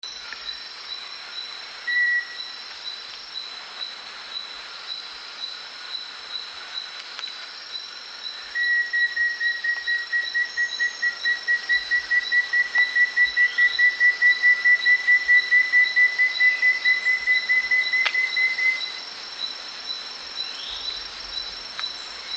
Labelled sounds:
Southern Nightingale-Wren (Microcerculus marginatus)
- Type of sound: song
- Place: Buena Vista (Santa Cruz)., Bolivia
- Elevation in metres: 325